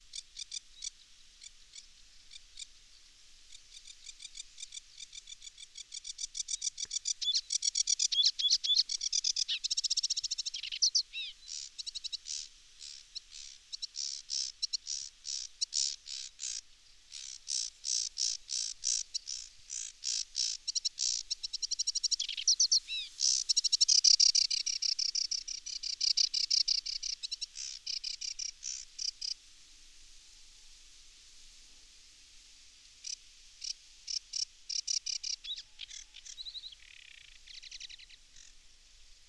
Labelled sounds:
Sedge Warbler (Acrocephalus schoenobaenus)
- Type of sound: song
- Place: Saint-Vigor-d'Ymonville, Seine-Maritime, Normandie, France
- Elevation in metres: 0
- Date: 2020-06-04 18:29
- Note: Tascam DR05 - Dodotronic AOM5024L parabole. Techno-bird. Pictures with the Nikon P900